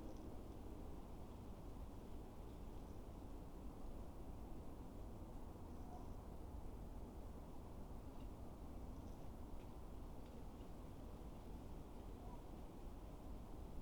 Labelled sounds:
Whooper Swan (Cygnus cygnus)
- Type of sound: nocturnal flight call